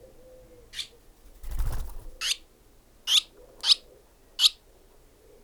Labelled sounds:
Barn Swallow (Hirundo rustica)
- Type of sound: call, mate-feeding
- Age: adult
- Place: Hessay, York, England, United Kingdom
- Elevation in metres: 20
- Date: 2021-06-14 20:00
- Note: mate-feeding at nest during incubation; unprocessed; mic 30cm from nest